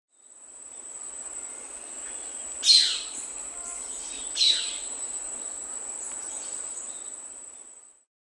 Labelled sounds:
Boat-billed Flycatcher (Megarynchus pitangua)
- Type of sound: flight call
- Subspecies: chrysogaster
- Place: Esmeraldas: Playa de Oro, village and vicinity, Río Santiago, Ecuador
- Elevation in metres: 60
- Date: 1996-10-14